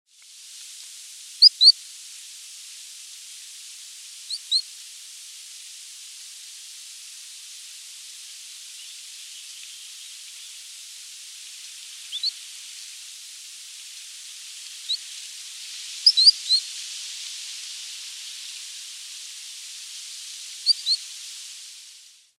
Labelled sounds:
Spotted Sandpiper (Actitis macularius)
- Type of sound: call
- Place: Estancia Caparu-Lagunitas, Santa Cruz, Bolivia
- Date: 2005-06-10